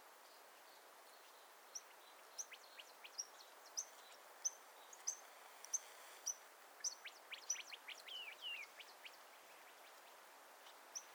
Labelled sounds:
Plain-tailed Warbling Finch (Microspingus alticola)
- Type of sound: call